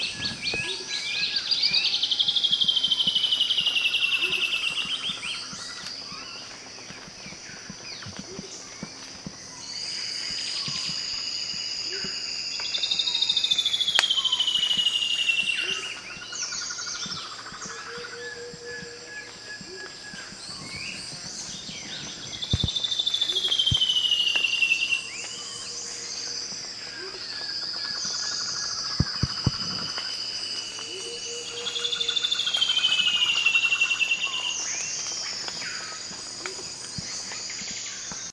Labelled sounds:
Spix's Woodcreeper (Xiphorhynchus spixii)
- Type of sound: song
- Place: Serra dos Carajás, PA, Brazil
- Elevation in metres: 100
- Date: 2008-12-03 07:00
- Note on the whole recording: Excited bird, in a mixed-flock. Long song incomplete, unfortunatelly